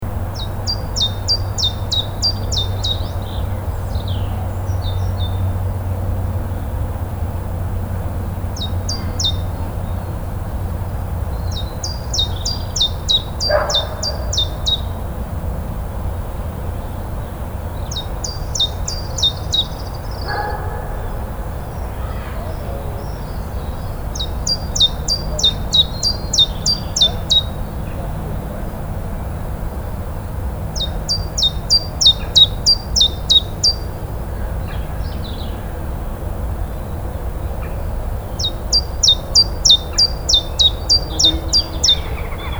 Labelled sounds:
Common Chiffchaff (Phylloscopus collybita)
- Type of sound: song
- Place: Elsenburgerbos, Rijswijk, ZH, Netherlands
- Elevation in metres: 0
- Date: 2010-04-25 11:30